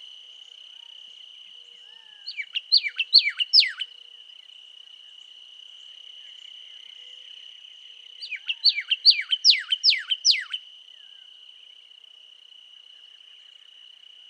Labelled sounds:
Pyrrhuloxia (Cardinalis sinuatus)
- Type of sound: song